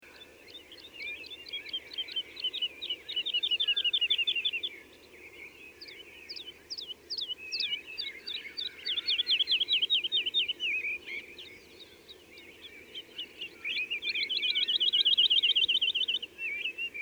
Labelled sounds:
Woodlark (Lullula arborea)
- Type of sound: song
- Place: Weißenburg-Gunzenhausen (near Dittenheim), Middle Franconia, Bavaria, Germany
- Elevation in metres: 420
- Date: 2013-03-30 07:30